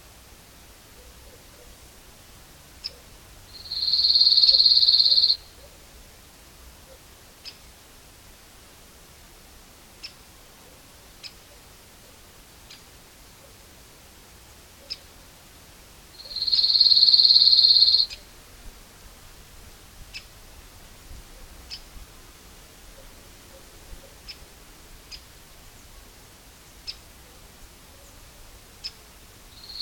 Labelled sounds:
Cirl Bunting (Emberiza cirlus)
- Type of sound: song